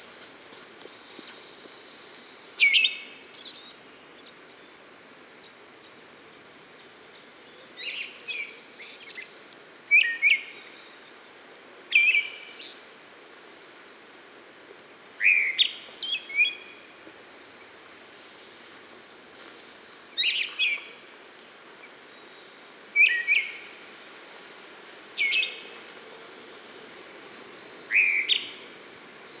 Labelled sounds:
Eyebrowed Thrush (Turdus obscurus)
- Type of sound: song
- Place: Road to Teplie Ozera, Irkutsk Oblast, Russian Federation
- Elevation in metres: 480
- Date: 2019-06-19 14:00